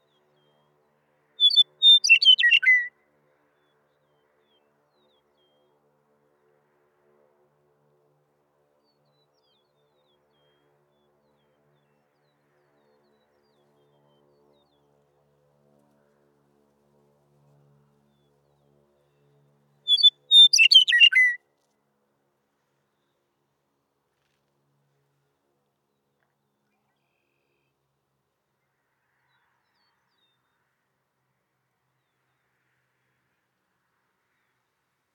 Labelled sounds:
Western Meadowlark (Sturnella neglecta)
- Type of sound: song